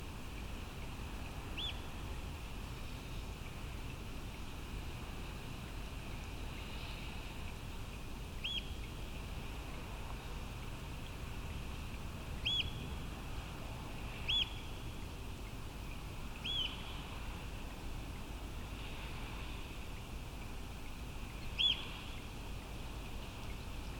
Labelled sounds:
Eurasian Oystercatcher (Haematopus ostralegus)
- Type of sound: nocturnal flight call
- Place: Arrondissement d'Orléans (near Chécy), Loiret, Centre-Val de Loire, France
- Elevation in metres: 110
- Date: 2022-10-02 20:41